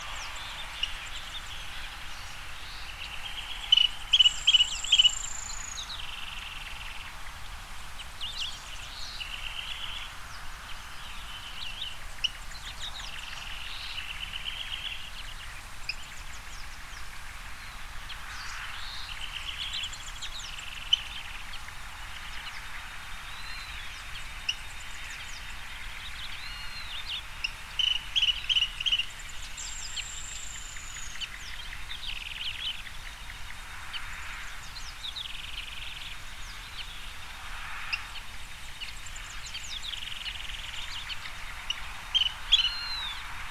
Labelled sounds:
Hangnest Tody-Tyrant (Hemitriccus nidipendulus)
- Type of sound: call, song
- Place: Arraial do Cabo, Rio de Janeiro, Brazil
- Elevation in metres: 0
- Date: 2004-07-27 08:00
- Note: ID certainty 100%. (Archiv. tape 324 side B track 35 seq. A)